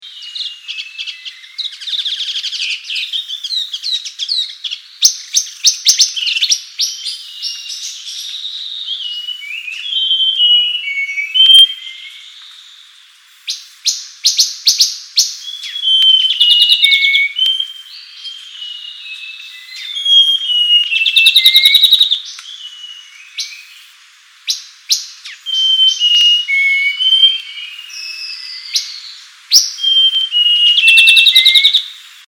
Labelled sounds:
Scaly-crowned Babbler (Malacopteron cinereum)
- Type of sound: song
- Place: Vietnam